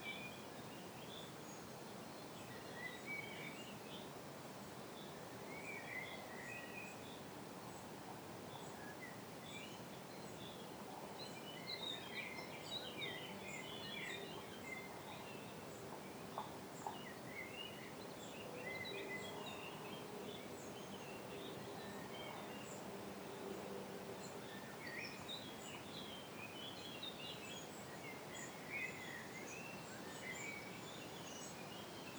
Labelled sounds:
Spotted Flycatcher (Muscicapa striata)